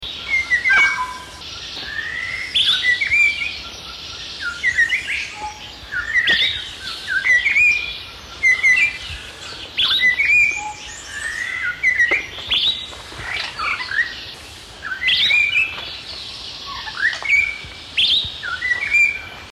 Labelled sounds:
Chorister Robin-Chat (Cossypha dichroa)
- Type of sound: song
- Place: Woodbush Forest, Limpopo, South Africa
- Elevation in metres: 1426
- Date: 2003-10-11